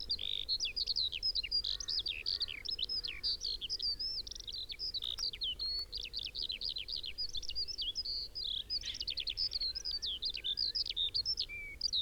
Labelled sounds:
Eurasian Skylark (Alauda arvensis)
- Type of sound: song
- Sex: male
- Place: Ryedale District (near West Lutton), North Yorkshire, England, United Kingdom
- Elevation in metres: 120
- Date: 2015-07-05 05:45